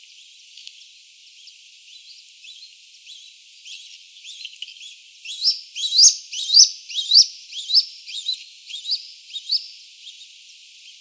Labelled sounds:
Brazilian Teal (Amazonetta brasiliensis)
- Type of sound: flight call
- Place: Ubajay, Colón, Entre Ríos, Argentina
- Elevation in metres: 40
- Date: 2023-07-18 11:00